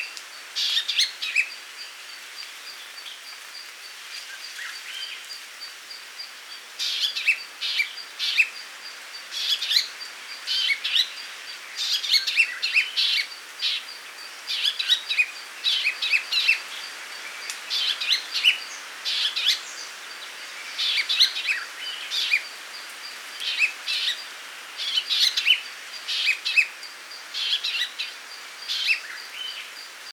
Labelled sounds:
Bronzy Sunbird (Nectarinia kilimensis)
- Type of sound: call